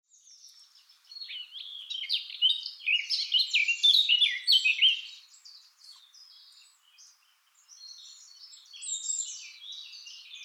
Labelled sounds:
Eurasian Blackcap (Sylvia atricapilla)
- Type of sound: song
- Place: Grote Bos, Meijendel, Wassenaar, ZH, Netherlands
- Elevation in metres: 4
- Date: 2014-07-04 06:15